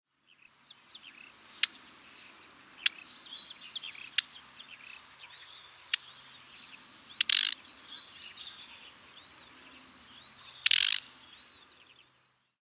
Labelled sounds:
Marsh Warbler (Acrocephalus palustris)
- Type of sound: call
- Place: Vecumnieku pagasts, Latvia
- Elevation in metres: 40
- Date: 2008-07-11 09:31